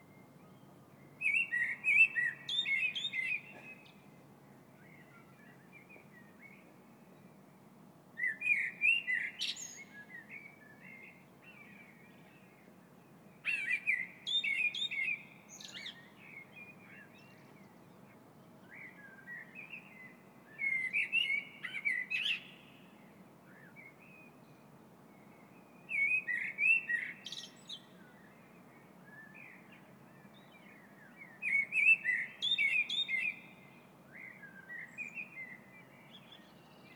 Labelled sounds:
Common Blackbird (Turdus merula)